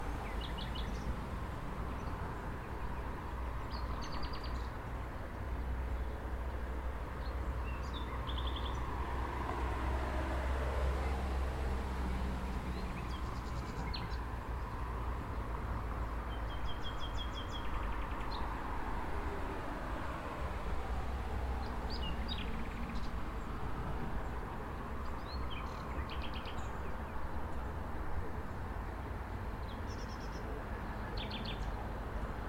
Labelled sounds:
Common Nightingale (Luscinia megarhynchos)
- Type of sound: song
- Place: Baix Camp (near Cambrils), Tarragona, Catalunya, Spain
- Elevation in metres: 0
- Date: 2020-06-01 10:00